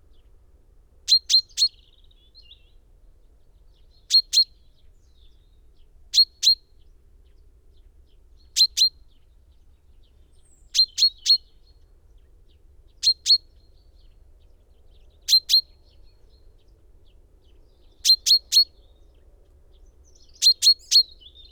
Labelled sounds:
Common Chaffinch (Fringilla coelebs)